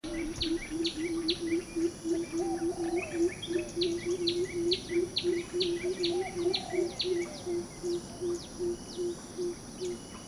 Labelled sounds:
Greater Coucal (Centropus sinensis)
- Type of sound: call
- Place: Sa Khu, Amphoe Thalang, Chang Wat Phuket, Thailand
- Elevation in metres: 10
- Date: 2019-03-05 06:57